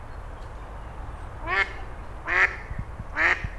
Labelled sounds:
Mallard (Anas platyrhynchos)
- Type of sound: call
- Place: Cressier, Neuchâtel, Neuchâtel, Switzerland
- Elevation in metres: 420
- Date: 2021-10-18 11:00